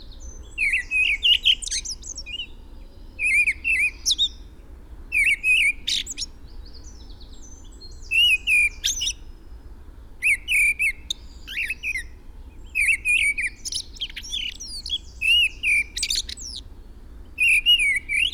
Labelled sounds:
Mistle Thrush (Turdus viscivorus)
- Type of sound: song